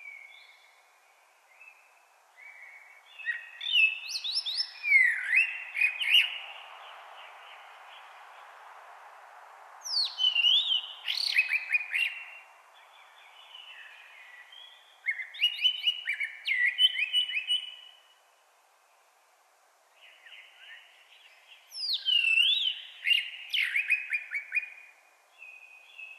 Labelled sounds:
Chinese Blackbird (Turdus mandarinus)